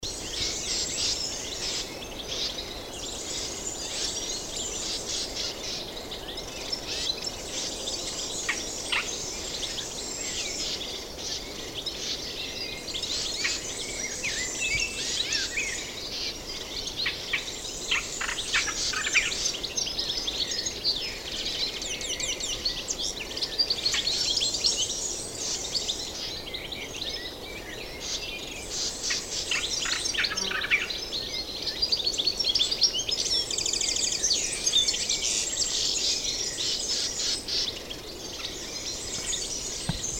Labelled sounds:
Olive-tree Warbler (Hippolais olivetorum)
- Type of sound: song
- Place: Silifke, Mersin, Turkey
- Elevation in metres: 1300
- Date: 2011-05-25 10:00